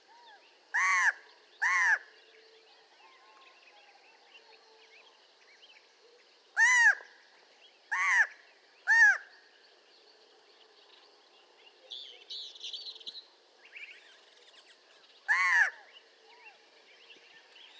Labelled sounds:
Sinaloa Crow (Corvus sinaloae)
- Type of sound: call